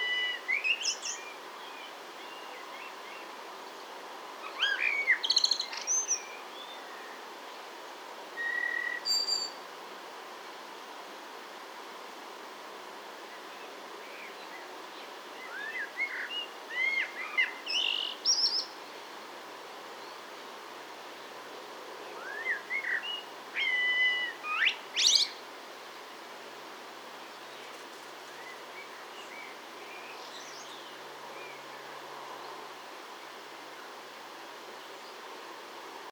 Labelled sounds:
Common Blackbird (Turdus merula)
- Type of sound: song